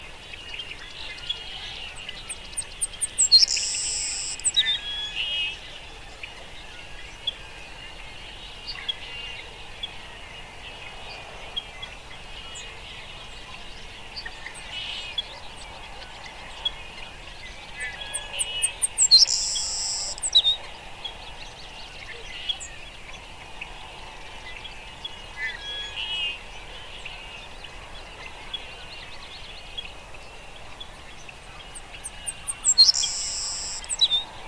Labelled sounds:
Savannah Sparrow (Passerculus sandwichensis)
- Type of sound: song
- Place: Almoloya marshes, México, Mexico
- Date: 2003-04-19 07:00
- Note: ID certainty 100%. (Archiv. tape 169 side B track 21 seq. A)